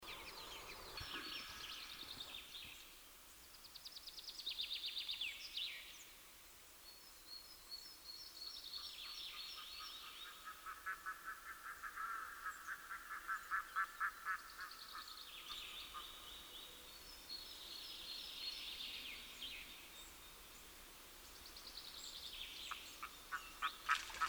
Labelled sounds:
Red-throated Loon (Gavia stellata)
- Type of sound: flight call
- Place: Espoo, Helsinki, Uusimaa, Finland
- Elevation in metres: 80
- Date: 2002-06-03 06:00